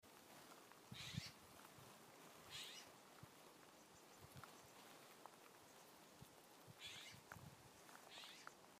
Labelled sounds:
Woodhouse's Scrub Jay (Aphelocoma woodhouseii)
- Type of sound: call
- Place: Walker Basin, Santa Cruz County, Arizona, United States
- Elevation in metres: 1700
- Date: 2016-01-20 15:30